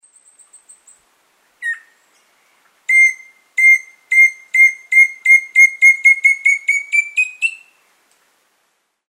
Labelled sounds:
Chestnut-naped Antpitta (Grallaria nuchalis)
- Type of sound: song
- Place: Ventanas Peak Road, Jardin, Antioquia, W Andes, Colombia
- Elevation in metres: 2600
- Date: 2019-04-15 11:30